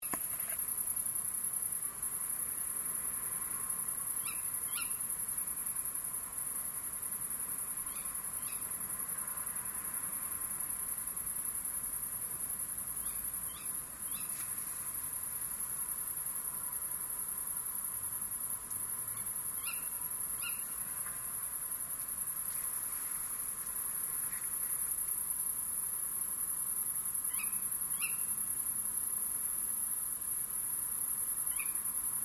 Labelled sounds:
Tawny Owl (Strix aluco)
- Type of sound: call
- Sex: female
- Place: Poitiers, Vienne, Aquitaine-Limousin-Poitou-Charentes, France
- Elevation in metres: 100
- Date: 2016-07-26 22:00